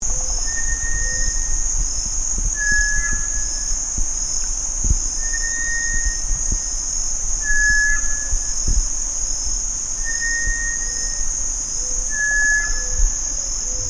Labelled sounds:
Cinereous Tinamou (Crypturellus cinereus)
- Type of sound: song
- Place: Tocantins, Brazil
- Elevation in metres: 150
- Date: 2009-04-21 07:30